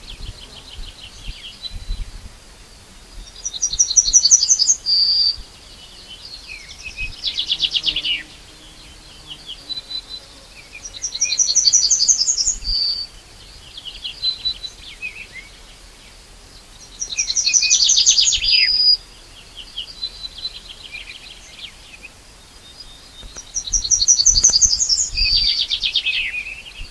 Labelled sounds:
Yellowhammer (Emberiza citrinella)
- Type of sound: song